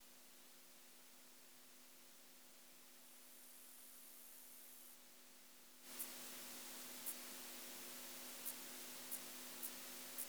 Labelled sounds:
Aeropedellus variegatus
- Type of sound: calling song
- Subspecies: variegatus
- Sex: male
- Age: adult
- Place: Graubünden, Engadin, Muottas Muragl, Switzerland
- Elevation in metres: 2400
- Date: 1991-08-20
- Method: studio recording